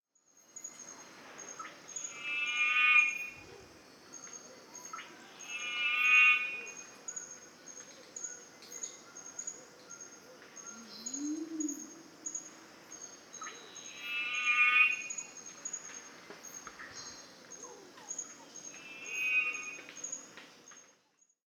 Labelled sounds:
Shining Flycatcher (Myiagra alecto)
- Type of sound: call
- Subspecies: chalybeocephala
- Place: near Marandan Weser, Batanta, Indonesia
- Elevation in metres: 30
- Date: 2019-08-24 08:00